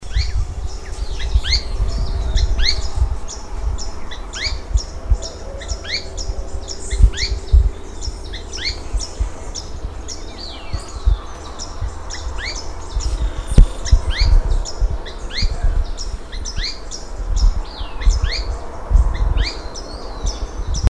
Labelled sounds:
Azara's Spinetail (Synallaxis azarae)
- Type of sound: call
- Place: Soata (Reserva de Aves para Amazilia castaneiventris y Macroagelaius), Colombia
- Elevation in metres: 1800
- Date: 2012-02-09 14:21